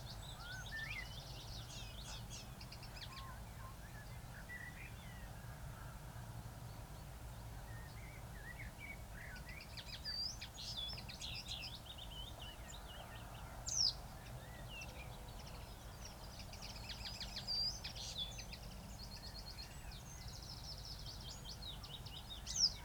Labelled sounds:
Western Yellow Wagtail (Motacilla flava)